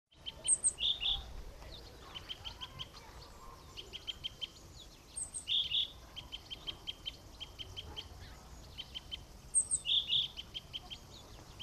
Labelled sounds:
Red Crossbill (Loxia curvirostra)
- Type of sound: call
- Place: Lava, Darjeeling, West Bengal, India
- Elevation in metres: 2100
- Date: 2016-03-16 07:30